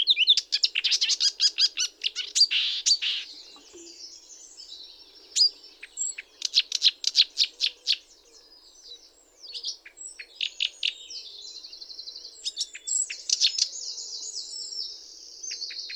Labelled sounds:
Marsh Warbler (Acrocephalus palustris)
- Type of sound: song